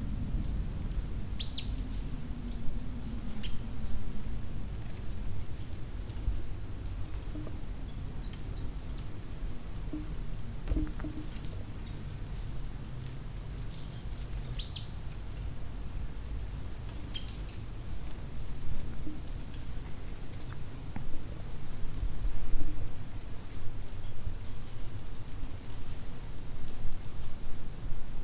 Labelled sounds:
Rufous-breasted Flycatcher (Leptopogon rufipectus)
- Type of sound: call